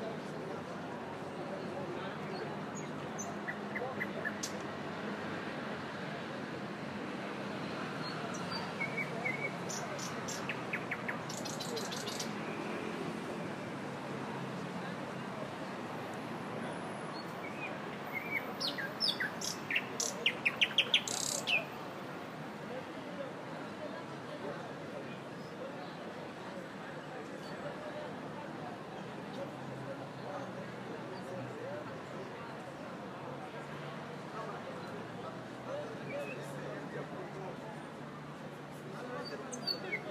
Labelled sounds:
Thrush Nightingale (Luscinia luscinia)
- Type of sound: song